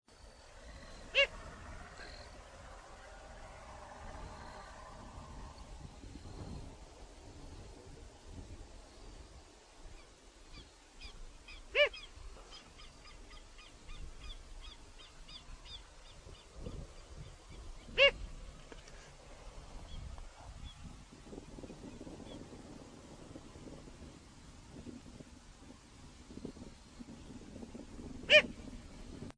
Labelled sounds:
Short-eared Owl (Asio flammeus)
- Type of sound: alarm call, call
- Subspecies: suinda
- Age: adult
- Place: Villa María, General San Martin, Córdoba, Argentina
- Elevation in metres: 200
- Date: 1984-04-22 10:00
- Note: Calls of a nesting adult owl. Nest (found by Sergio Salvador) built on the ground in a pasture